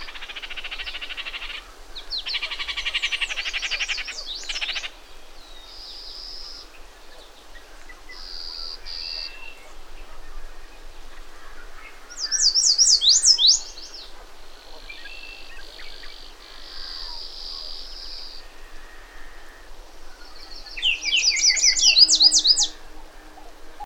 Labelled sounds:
Baltimore Oriole (Icterus galbula)
- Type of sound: call